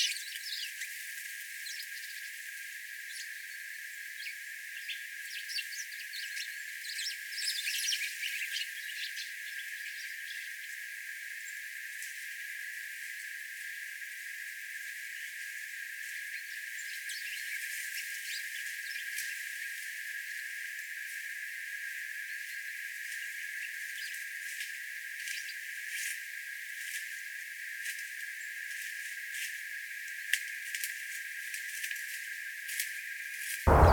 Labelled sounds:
Eurasian Tree Sparrow (Passer montanus)